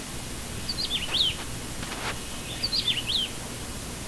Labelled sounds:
Puerto Rican Vireo (Vireo latimeri)
- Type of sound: song
- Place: Maricao Forest, Puerto Rico
- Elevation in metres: 450
- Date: 1994-04-28